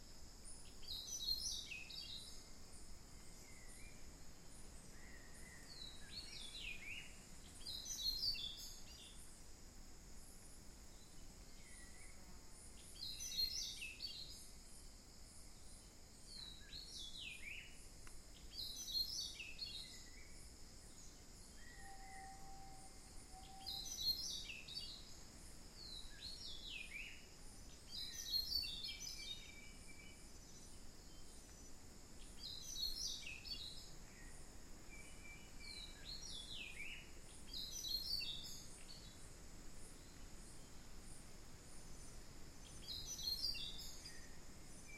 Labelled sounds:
Black-headed Nightingale-Thrush (Catharus mexicanus)
- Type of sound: song
- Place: Ruiz Cortines, Los Tuxtlas, Veracruz, Mexico
- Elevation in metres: 1050
- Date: 2010-06-25 19:13